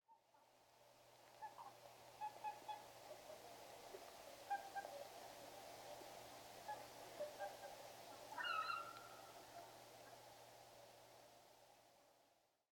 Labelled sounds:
Greater White-fronted Goose (Anser albifrons)
- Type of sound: nocturnal flight call
- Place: Ljuder, Lessebo Municipality, Kronobergs län, Sweden
- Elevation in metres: 150
- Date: 2023-04-03 22:00